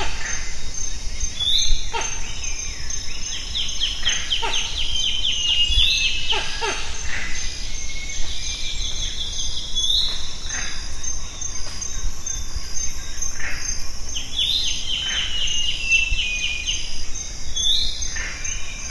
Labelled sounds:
Wrinkled Hornbill (Rhabdotorrhinus corrugatus)
- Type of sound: call